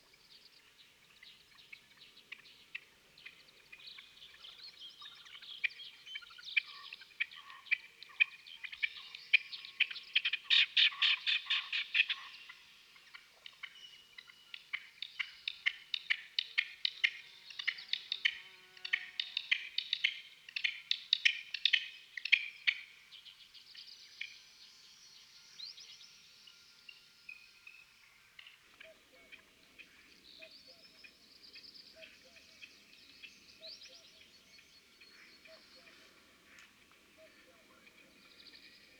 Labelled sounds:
Rock Partridge (Alectoris graeca)
- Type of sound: song
- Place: Arrondissement de Thonon-les-Bains (near Vacheresse), Haute-Savoie, Auvergne-Rhône-Alpes, France
- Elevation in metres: 1700
- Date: 2022-06-06 07:00